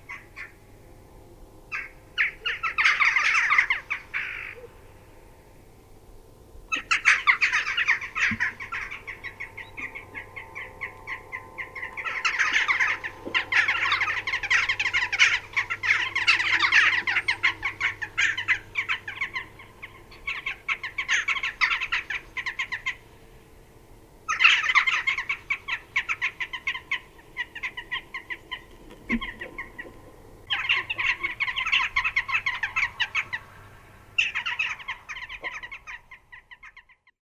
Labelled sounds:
Western Jackdaw (Coloeus monedula)
- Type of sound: call